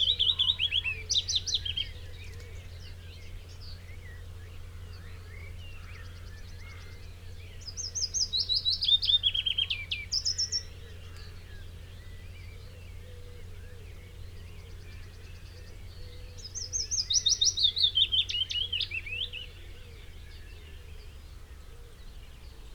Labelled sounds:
Willow Warbler (Phylloscopus trochilus)
- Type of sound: song